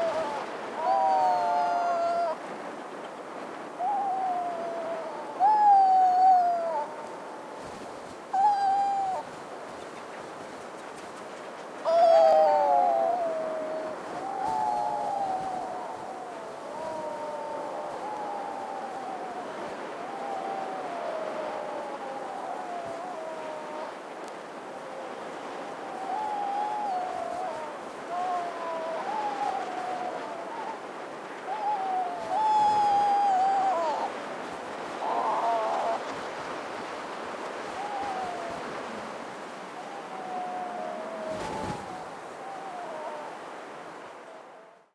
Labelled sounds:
Zino's Petrel (Pterodroma madeira)
- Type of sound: call